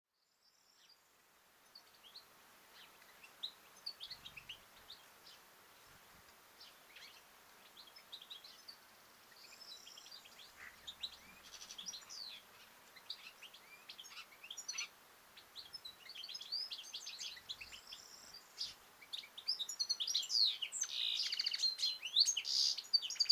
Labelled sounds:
European Goldfinch (Carduelis carduelis)
- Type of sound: call, song
- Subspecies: parva
- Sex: female, male
- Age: adult
- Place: Valle del Guadiato (near Villaviciosa de Córdoba), Córdoba, Andalucía, Spain
- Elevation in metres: 320
- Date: 2022-05-26
- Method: in the hand